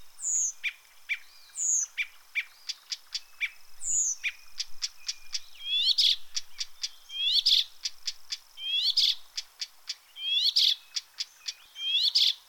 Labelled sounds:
Blyth's Reed Warbler (Acrocephalus dumetorum)